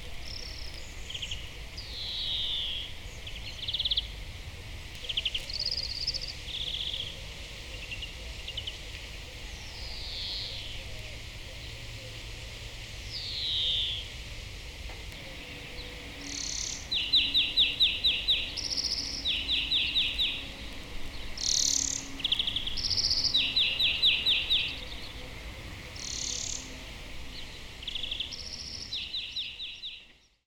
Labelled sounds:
European Greenfinch (Chloris chloris)
- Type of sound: song